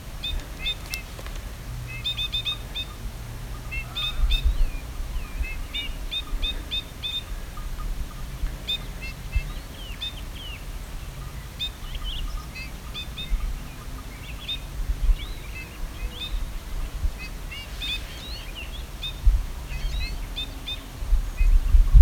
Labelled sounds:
Two-barred Crossbill (Loxia leucoptera)
- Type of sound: call
- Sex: female, male
- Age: adult
- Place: Alver, Vestland, Norway
- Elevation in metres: 160
- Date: 2020-05-18 21:00
- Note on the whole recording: Male and female seen together in some spurce trees. Calling almost continually